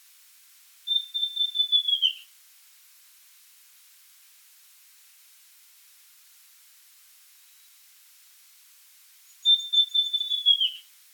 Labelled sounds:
Southern Chestnut-tailed Antbird (Sciaphylax hemimelaena)
- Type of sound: song